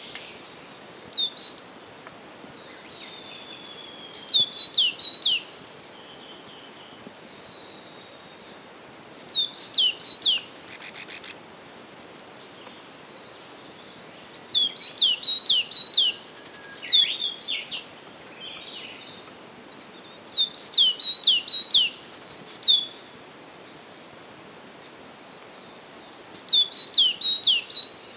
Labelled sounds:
Elegant Tit (Pardaliparus elegans)
- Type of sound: call, song
- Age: adult
- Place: Luzon; Mt. Polis, Philippines
- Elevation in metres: 1900
- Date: 1985-03-06 07:50
- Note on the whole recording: Song of one bird, calls of more birds, at forest edge